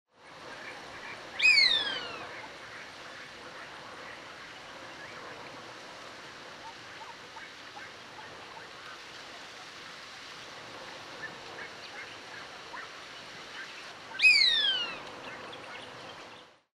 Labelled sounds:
Lizard Buzzard (Kaupifalco monogrammicus)
- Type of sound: call
- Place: Kombo Central, West Coast Region, Gambia
- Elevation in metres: 20
- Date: 2018-06-17 09:00
- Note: Intervals shortened